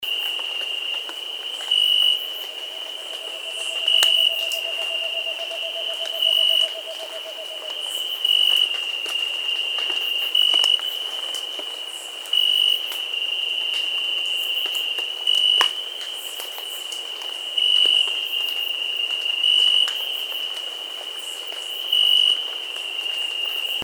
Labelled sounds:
Cloud-forest Screech Owl (Megascops marshalli)
- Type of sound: song
- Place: Antenna Road, Oxapampa, Pasco dept., Peru
- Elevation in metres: 2400
- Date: 2012-06-21 19:15
- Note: Response to playback from an unseen bird (same as in XC105088, ID presumed by voice, locality, and habitat). Perched about 2-4m up in midstory of low-canopy cloud forest on slope. Pace of this bird faster than that in playback (source?), possibly agitated song